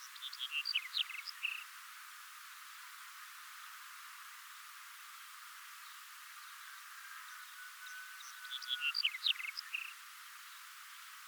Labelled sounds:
Black-headed Bunting (Emberiza melanocephala)
- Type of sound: song